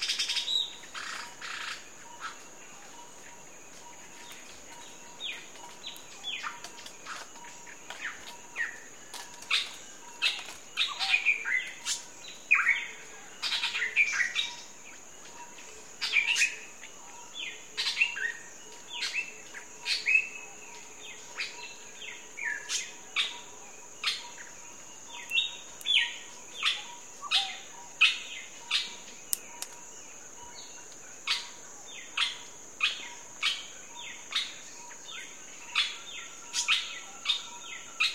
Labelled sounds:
Shining Drongo (Dicrurus atripennis)
- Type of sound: song